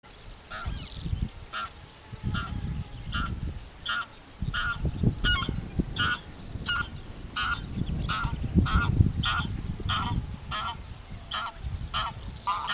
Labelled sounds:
Greylag Goose (Anser anser)
- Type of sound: flight call
- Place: Priyutnenskiy rayon, Respublika Kalmykiya, Russian Federation
- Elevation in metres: 10
- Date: 2017-04-13 06:00